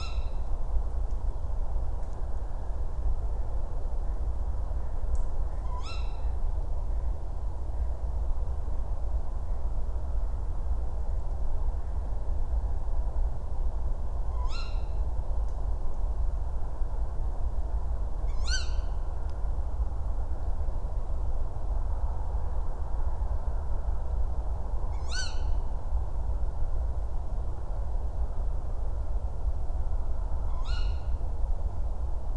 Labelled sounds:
Tawny Owl (Strix aluco)
- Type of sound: call